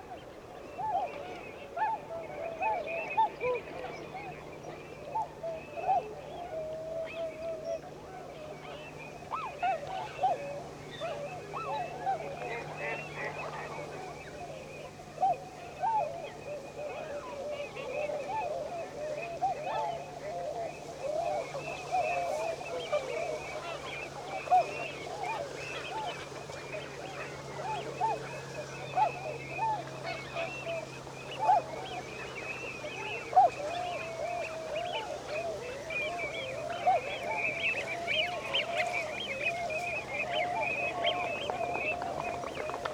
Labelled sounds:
Tundra Swan (Cygnus columbianus)